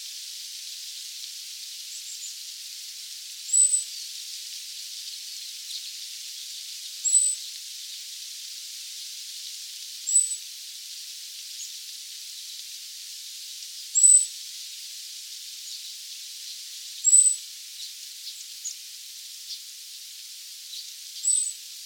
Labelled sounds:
Common Blackbird (Turdus merula)
- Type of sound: call